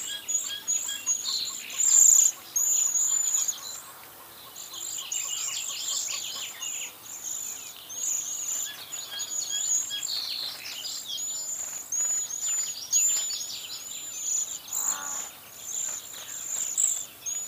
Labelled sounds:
Cedar Waxwing (Bombycilla cedrorum)